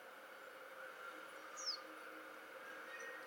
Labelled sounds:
Common Reed Bunting (Emberiza schoeniclus)
- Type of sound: call, flight call
- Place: El Prat de Llobregat, Spain
- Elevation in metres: -1840
- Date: 2019-11-18 8:00